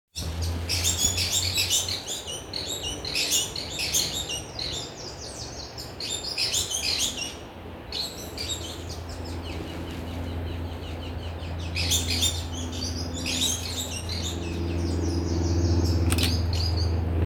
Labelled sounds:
Crested Ant Tanager (Habia cristata)
- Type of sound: duet
- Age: adult, juvenile
- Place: Caldas, Antioquia, Colombia
- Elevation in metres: 1900
- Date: 2020-09-01 10:30